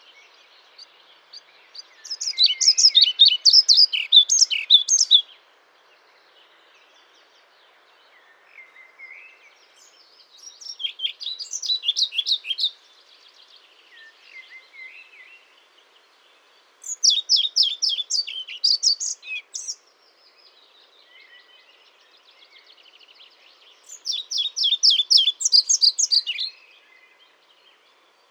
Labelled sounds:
European Pied Flycatcher (Ficedula hypoleuca)
- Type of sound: song